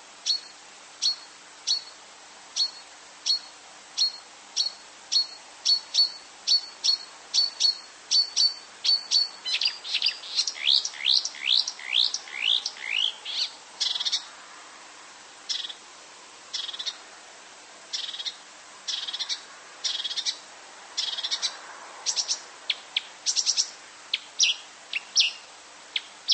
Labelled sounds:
Marsh Warbler (Acrocephalus palustris)
- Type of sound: song